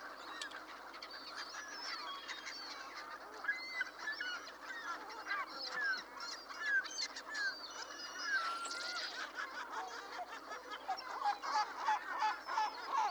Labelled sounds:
Glaucous Gull (Larus hyperboreus)